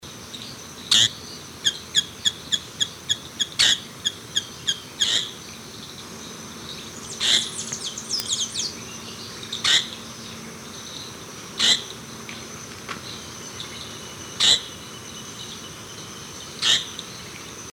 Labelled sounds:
Western Woodhaunter (Automolus virgatus)
- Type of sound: alarm call
- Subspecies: assimilis
- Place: Santo Domingo: 'Tinalandia', Ecuador
- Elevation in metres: 850
- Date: 1992-09-17 08:35